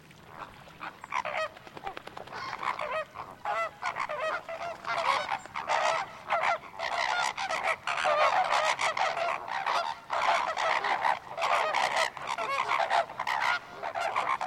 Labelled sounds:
Greater Flamingo (Phoenicopterus roseus)
- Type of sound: call